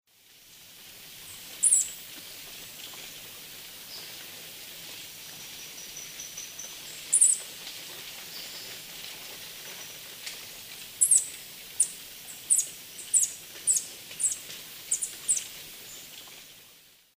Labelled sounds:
Beryl-spangled Tanager (Tangara nigroviridis)
- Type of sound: call
- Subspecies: cyanescens
- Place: Esmeraldas: San Vicente Alto, Cordillera de Lachas, Cotacachi-Cayapas Ecological Reserve, Ecuador
- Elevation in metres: 1750